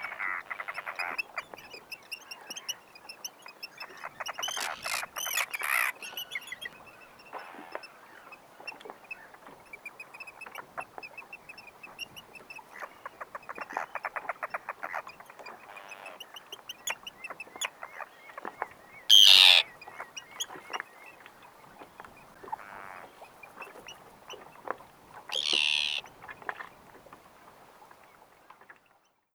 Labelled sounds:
Arctic Tern (Sterna paradisaea)